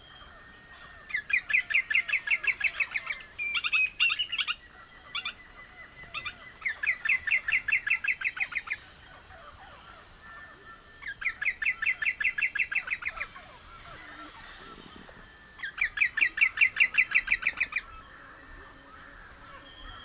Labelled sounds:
Dusky Antbird (Cercomacroides tyrannina)